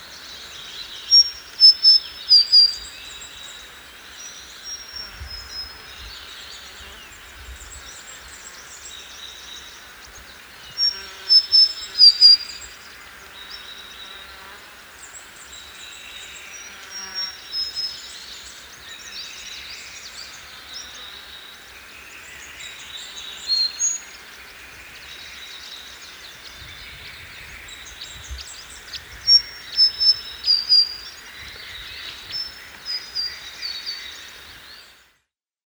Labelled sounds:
Large-billed Leaf Warbler (Phylloscopus magnirostris)